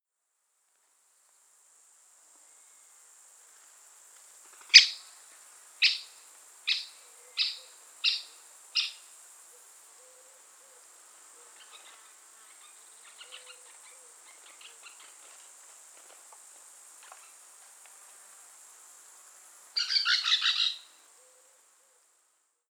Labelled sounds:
Great Spotted Woodpecker (Dendrocopos major)
- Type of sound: call
- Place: Sierra de Cádiz (near Grazalema), Cádiz, Andalucía, Spain
- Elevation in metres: 600
- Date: 2018-07-28 10:13